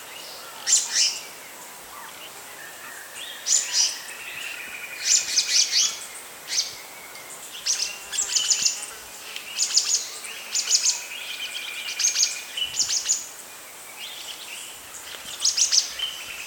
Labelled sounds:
Black-naped Monarch (Hypothymis azurea)
- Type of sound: call
- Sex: male
- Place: Mae Ping National Park (Thung Kik), Li District, Lamphun, Thailand
- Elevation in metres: 550
- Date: 2014-03-09 07:30
- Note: One male in small trees